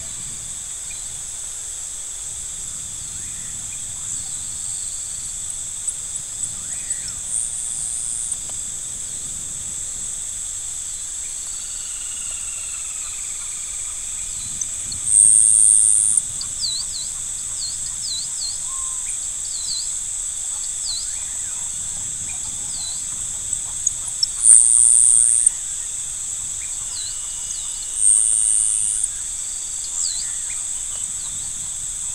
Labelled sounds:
Grasshopper Sparrow (Ammodramus savannarum)
- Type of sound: song